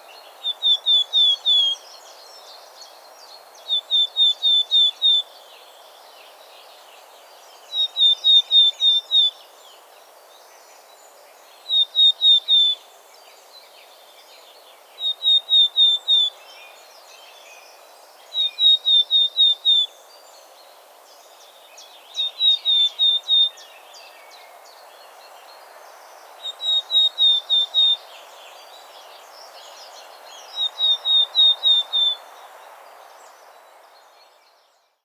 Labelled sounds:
Willow Tit (Poecile montanus)
- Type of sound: song